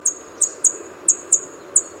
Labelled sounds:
Buff-barred Warbler (Phylloscopus pulcher)
- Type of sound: call
- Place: Aba Zangzuqiangzuzizhizhou, Sichuan Sheng, China
- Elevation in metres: 3500
- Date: 2016-06-11 07:00